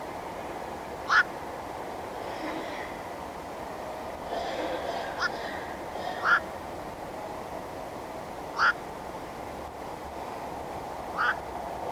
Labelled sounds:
Black-crowned Night Heron (Nycticorax nycticorax)
- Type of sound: flight call, nocturnal flight call
- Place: Ixelles Couronne, Bruxelles, Belgium
- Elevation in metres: 80
- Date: 2023-09-29 20:30